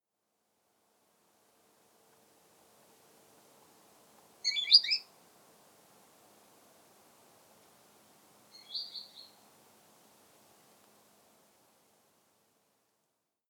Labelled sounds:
Green Sandpiper (Tringa ochropus)
- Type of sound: flight call, nocturnal flight call
- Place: Arnhem, Arnhem, Gelderland, Netherlands
- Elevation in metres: 10
- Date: 2018-09-03 03:54